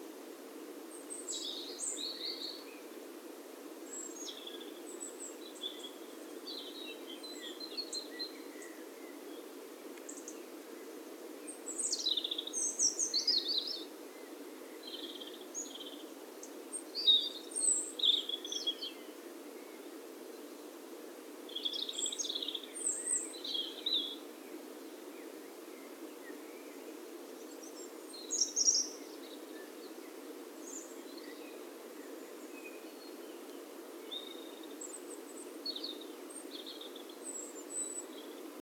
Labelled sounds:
European Robin (Erithacus rubecula)
- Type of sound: song